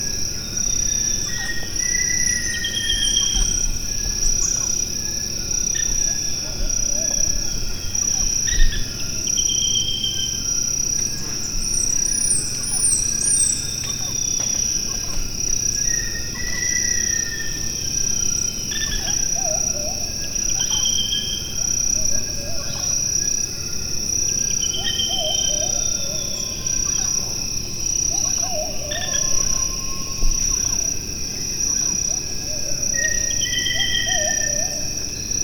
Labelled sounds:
Grey-breasted Crake (Laterallus exilis)
- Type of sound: song
- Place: Peru
- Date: 2007-11-14
- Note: track T1541